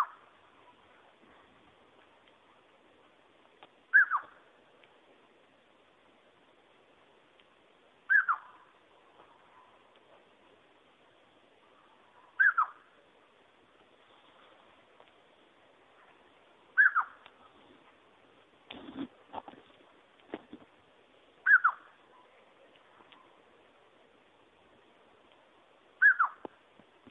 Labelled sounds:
Rusty-cheeked Scimitar Babbler (Erythrogenys erythrogenys)
- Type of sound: song